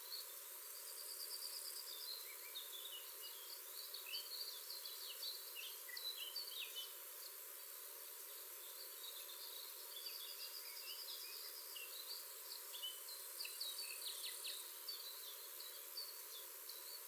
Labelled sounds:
Eurasian Blackcap (Sylvia atricapilla)
- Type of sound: song